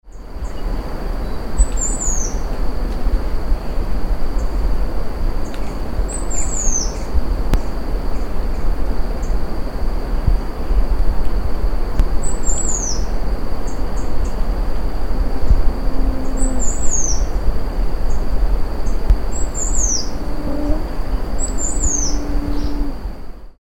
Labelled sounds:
Yellow-throated Tanager (Iridosornis analis)
- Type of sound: song
- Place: Cerro Saucipata, Cusco, Peru
- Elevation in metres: 1600
- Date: 2008-05-07 9:45